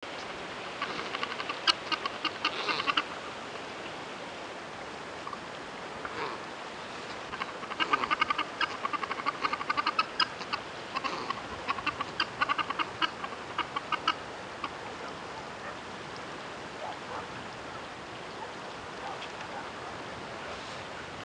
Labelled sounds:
Andean Goose (Chloephaga melanoptera)
- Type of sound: call
- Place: Huaylla Huaylla lake in Velille, Chumbivilcas - Cusco, Peru
- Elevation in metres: 4300
- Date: 2009-01-28 09:00
- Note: Three different calls